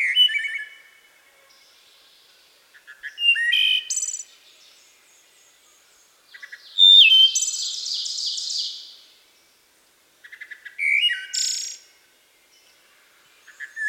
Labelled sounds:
Wood Thrush (Hylocichla mustelina)
- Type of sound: song